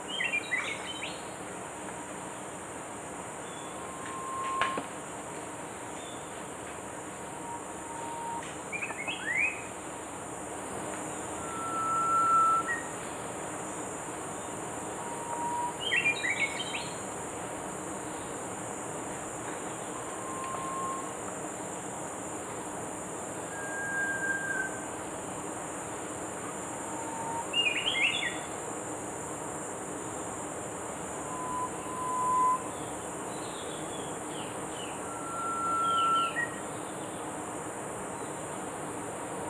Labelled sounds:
Palau Bush Warbler (Horornis annae)
- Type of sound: song